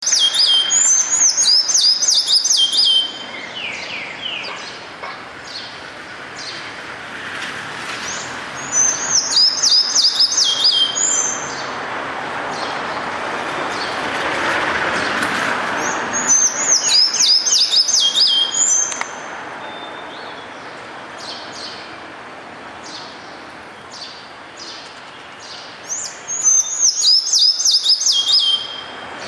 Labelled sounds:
Sayaca Tanager (Thraupis sayaca)
- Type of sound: song
- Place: São Lourenço, Minas Gerais, Brazil
- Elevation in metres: 900
- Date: 2011-09-21 08:00